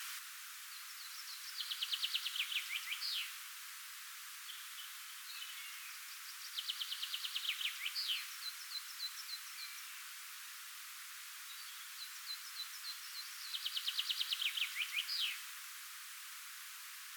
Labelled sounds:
Common Chaffinch (Fringilla coelebs)
- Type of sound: song
- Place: Siebentischwald, Augsburg, Bavarian Swabia, Bavaria -weLAGERÄ-kl.tan2, Germany
- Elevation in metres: 500
- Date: 2016-05-07 11:30